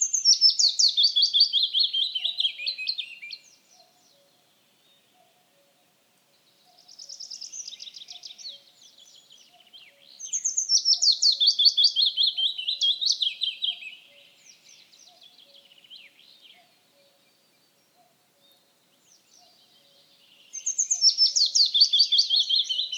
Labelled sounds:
Willow Warbler (Phylloscopus trochilus)
- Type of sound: song